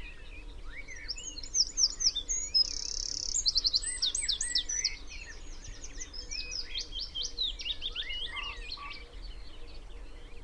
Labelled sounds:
Eurasian Wren (Troglodytes troglodytes)
- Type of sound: song